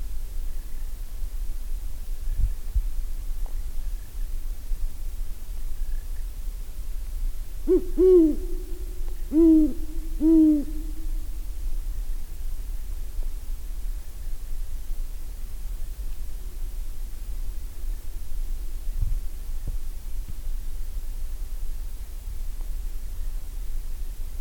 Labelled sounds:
Great Horned Owl (Bubo virginianus)
- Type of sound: song